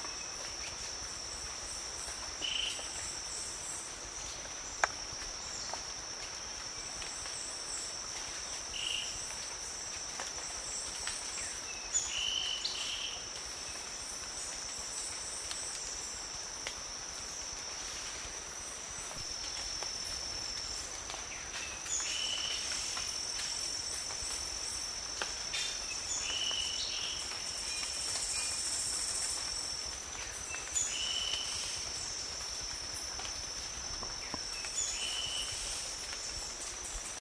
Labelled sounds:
Bronze-green Euphonia (Euphonia mesochrysa)
- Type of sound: song